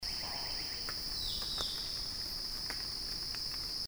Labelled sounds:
Helmeted Myna (Basilornis galeatus)
- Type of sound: call
- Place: Kokolomboi village, Peleng, Indonesia
- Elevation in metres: 630
- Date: 2011-06-29 07:00
- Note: Single, two-note call Bird not seen calling. Perched high up in forest canopy in forest patch 10 minutes walk from the village